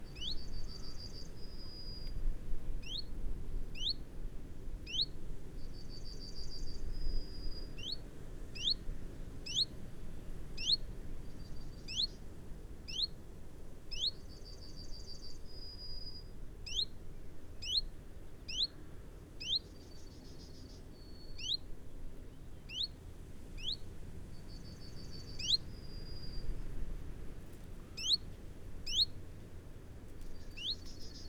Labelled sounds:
Common Chiffchaff (Phylloscopus collybita)
- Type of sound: call
- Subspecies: collybita
- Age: adult
- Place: Ryedale District, (near Helperthorpe), North Yorkshire, England, United Kingdom
- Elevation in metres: 80
- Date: 2022-04-29 07:59
- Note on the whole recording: Chiffchaff call ... dpa 4060s in parabolic to MixPre3 ... not edited ... background noise